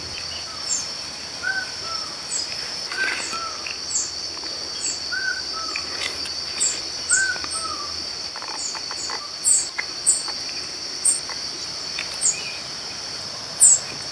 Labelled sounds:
Blue Dacnis (Dacnis cayana)
- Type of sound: call
- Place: Taquaral de Goiás, Taquaral de Goiás, Goiás, Brazil
- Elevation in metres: 750
- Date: 2022-03-03 7:11